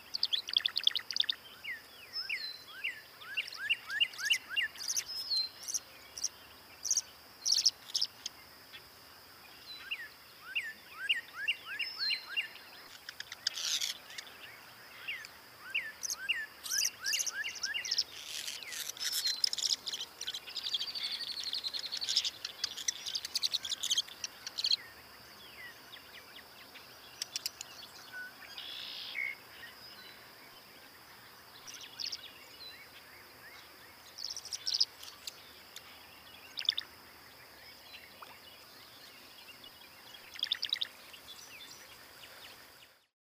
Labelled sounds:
Tree Swallow (Tachycineta bicolor)